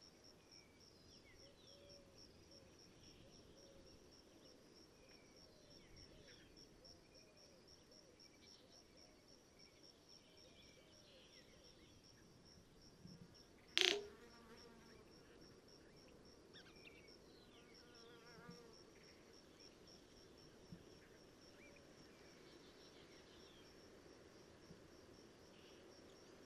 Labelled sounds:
Greater Roadrunner (Geococcyx californianus)
- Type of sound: bill rattle